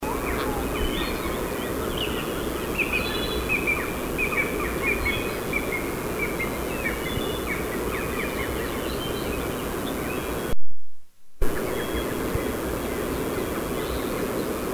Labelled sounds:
Strong-billed Woodcreeper (Xiphocolaptes promeropirhynchus)
- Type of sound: song
- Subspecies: promeropirhynchus
- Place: Pichincha: turnoff to Mindo, Ecuador
- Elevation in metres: 1700
- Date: 1990-08-04 06:00